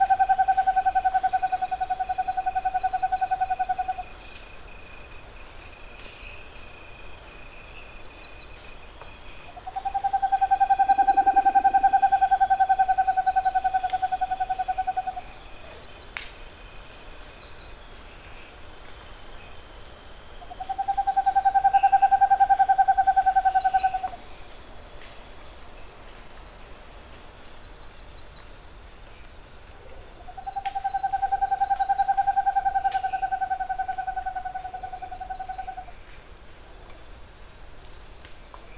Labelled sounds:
Black-capped Screech Owl (Megascops atricapilla)
- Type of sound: song